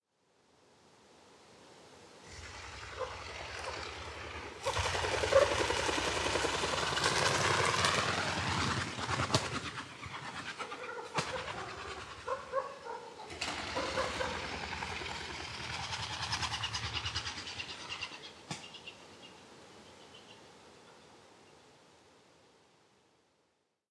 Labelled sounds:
Black Grouse (Lyrurus tetrix)
- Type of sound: call
- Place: Kåddis, Umeå, Västerbottens län, Sweden
- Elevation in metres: 60
- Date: 2022-07-28 04:00